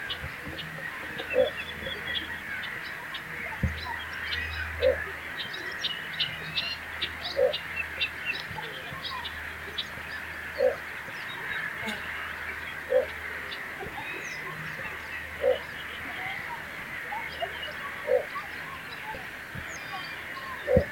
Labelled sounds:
Little Bittern (Ixobrychus minutus)
- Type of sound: song
- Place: Szczecin (near Lubczyna), Szczecin, Zachodniopomorskie, Poland
- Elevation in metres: 0
- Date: 2021-06-16 15:00